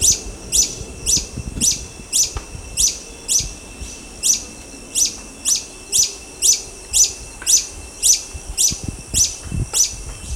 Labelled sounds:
Long-billed Hermit (Phaethornis longirostris)
- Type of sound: song